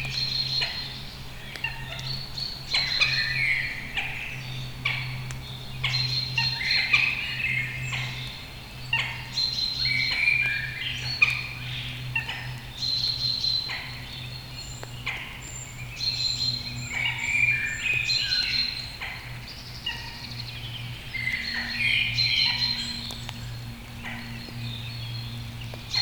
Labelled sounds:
Northern Goshawk (Accipiter gentilis)
- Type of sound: call